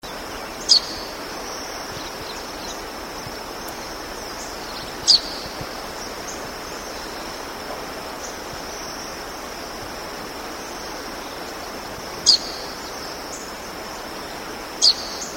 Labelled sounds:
Social Flycatcher (Myiozetetes similis)
- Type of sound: call
- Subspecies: similis
- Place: Cerro Asunta Pata, La Paz, Bolivia
- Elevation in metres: 850
- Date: 1997-06-15 7:50